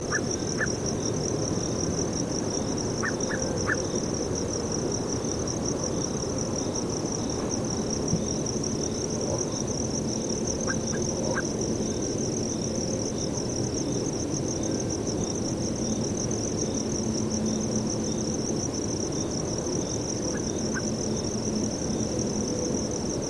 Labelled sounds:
Common Poorwill (Phalaenoptilus nuttallii)
- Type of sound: call
- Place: East Loma Alta Drive, Altadena, Los Angeles County, California, United States
- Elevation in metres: 460
- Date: 2016-02-10 23:01
- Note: Recorded in a suburban neighborhood near the edge of the city in a small patch of chaparral. The bird was sallying forth to pursue prey when it made these sounds (seen in flight using a headlamp--which revealed conspicuous eyeshine). Equipment: Sony PCM-M10, Sennheiser ME62, and a Telinga 22 inch dish. Modifications to the file: cropped